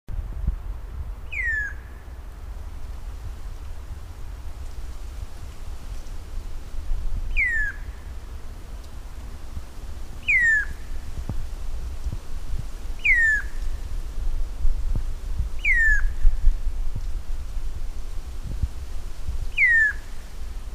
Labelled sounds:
Chestnut-crowned Antpitta (Grallaria ruficapilla)
- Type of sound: call
- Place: Las Picotas, vereda Angosturas, California, Santander, Colombia
- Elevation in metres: 3200
- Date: 2009-06-16 10:30